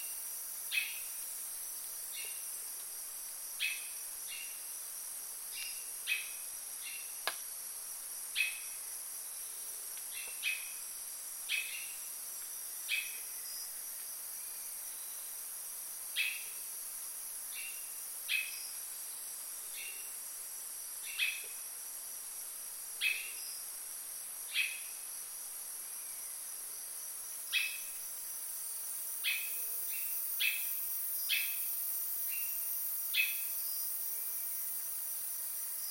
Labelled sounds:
Black-headed Antbird (Percnostola rufifrons)
- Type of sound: call